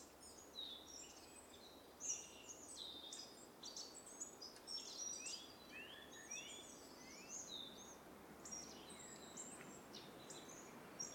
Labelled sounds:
Hawfinch (Coccothraustes coccothraustes)
- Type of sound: call